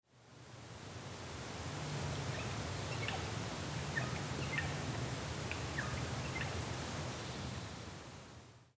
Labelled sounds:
Eurasian Jay (Garrulus glandarius)
- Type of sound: call
- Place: Naturpark Stromberg-Heuchelberg, Baden-Württemberg, Germany
- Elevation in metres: 400
- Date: 2015-09-25
- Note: Faint calls. Late afternoon in deciduous forest